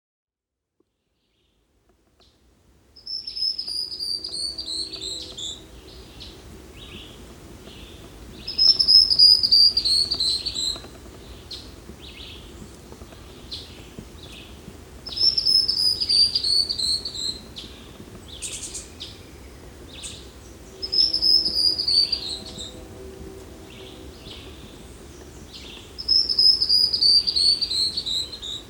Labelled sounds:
Squamate Antbird (Myrmoderus squamosus)
- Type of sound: song
- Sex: male
- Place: Rua das Amoreiras, Reserva Florestal Morro Grande, São Lourenço da Serra, São Paulo, Brazil
- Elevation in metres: 1000
- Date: 2020-09-24 12:05